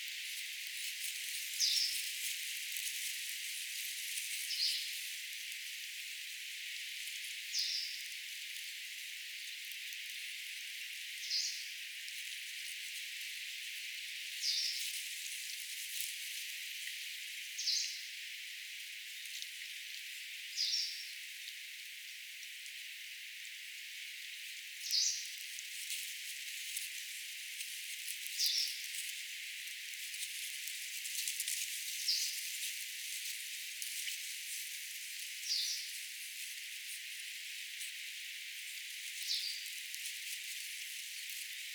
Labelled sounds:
White Wagtail (Motacilla alba)
- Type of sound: call